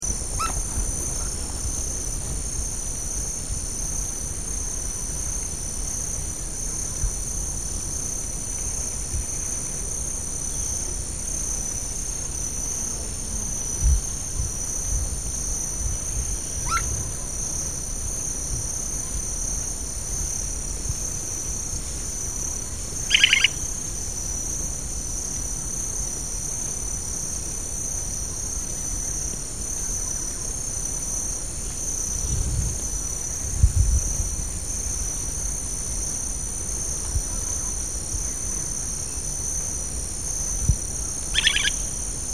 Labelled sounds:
Pied Plover (Hoploxypterus cayanus)
- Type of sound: call
- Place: Flor d'Oro, Noel Kempff Mercado NP, Santa Cruz, Bolivia
- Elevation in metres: 200
- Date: 1993-04-07 6:10